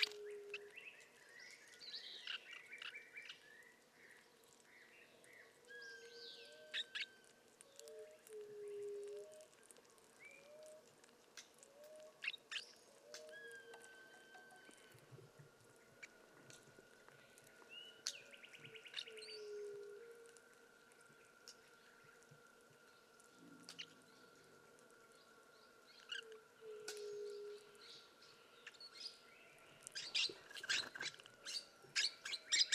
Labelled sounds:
Mexican Parrotlet (Forpus cyanopygius)
- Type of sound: call